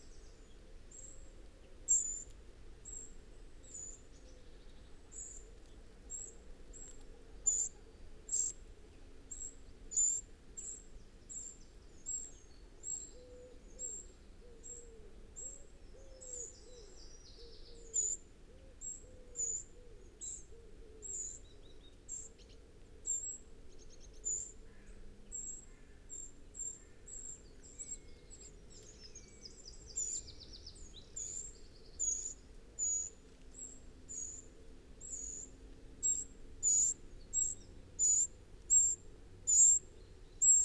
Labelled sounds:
Eurasian Wren (Troglodytes troglodytes)
- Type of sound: call